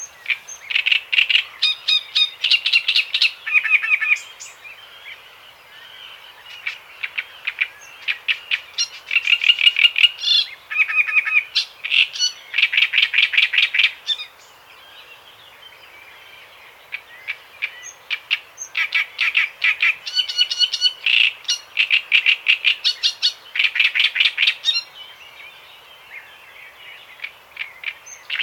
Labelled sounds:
Great Reed Warbler (Acrocephalus arundinaceus)
- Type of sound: song
- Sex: male
- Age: adult
- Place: Zagreb, City of Zagreb, Croatia
- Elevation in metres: 110
- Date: 2023-05-31 17:30
- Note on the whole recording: XC805788